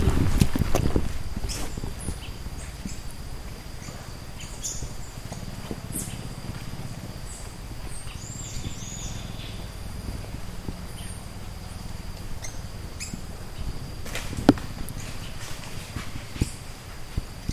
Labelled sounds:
Montane Foliage-gleaner (Anabacerthia striaticollis)
- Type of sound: call
- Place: San lorenzo ridge, sierra nevada de Santa Marta, Magdalena, Colombia
- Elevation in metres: 2000
- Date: 2017-01-09 08:00